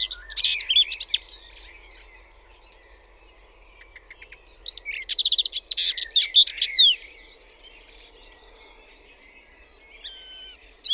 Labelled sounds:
Common Whitethroat (Curruca communis)